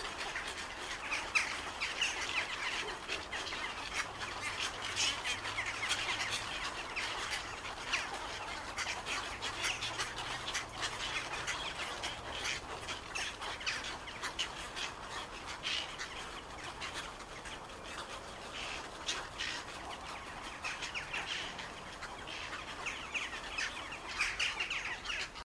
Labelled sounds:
Western Jackdaw (Coloeus monedula)
- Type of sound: call